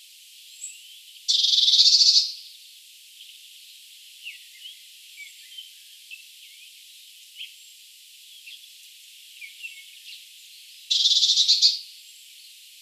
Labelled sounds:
Eurasian Blue Tit (Cyanistes caeruleus)